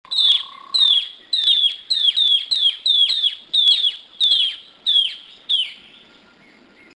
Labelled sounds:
Orange-eyed Thornbird (Phacellodomus erythrophthalmus)
- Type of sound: song
- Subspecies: erythrophthalmus
- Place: Sao Jose dos Campos, state of Sao Paulo, Brazil
- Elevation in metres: 820
- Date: 2006-08-21
- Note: Pair of birds. Montane forest with understory dominated by bamboo